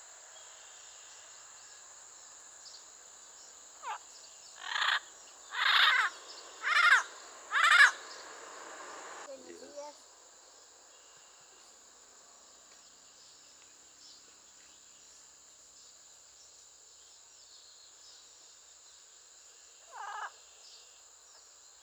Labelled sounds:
Yellow-headed Amazon (Amazona oratrix)
- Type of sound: call